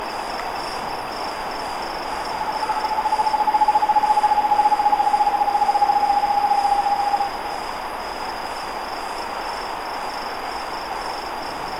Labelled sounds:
Foothill Screech Owl (Megascops roraimae)
- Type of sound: song
- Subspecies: roraimae
- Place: Upper escalera, Bolivar, Venezuela
- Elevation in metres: 1000
- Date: 2002-08-01 17:30
- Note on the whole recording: ID certainty 100%. (Archiv. tape 157 side B track 23 seq. C)